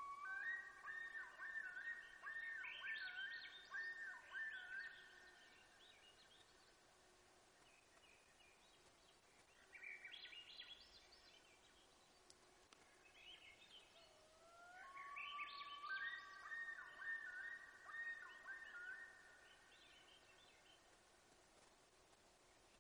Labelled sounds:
Common Loon (Gavia immer)
- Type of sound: call